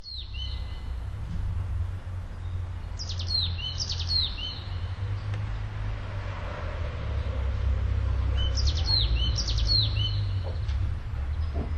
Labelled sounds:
Great Tit (Parus major)
- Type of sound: song
- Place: Gmina Twardogóra (near Twardogora), Oleśnica County, Lower Silesian Voivodeship, Poland
- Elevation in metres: 180
- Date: 2013-05-04 06:30
- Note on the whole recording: Unusual male song